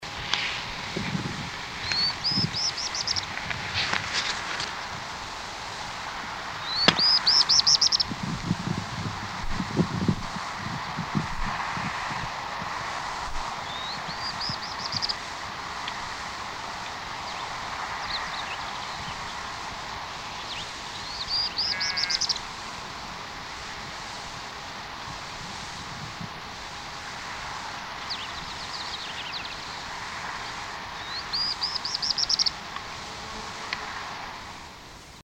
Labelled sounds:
Rusty-fronted Canastero (Asthenes ottonis)
- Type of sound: song
- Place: Cusco: above Cusco town, Peru
- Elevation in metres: 3600
- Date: 1983-12-11